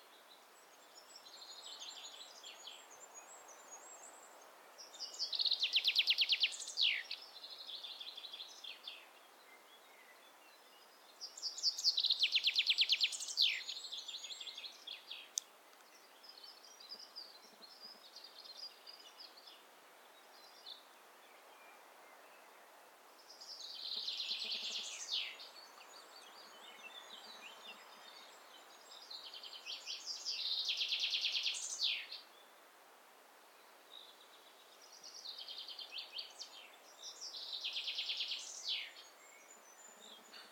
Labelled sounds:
Common Chaffinch (Fringilla coelebs)
- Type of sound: song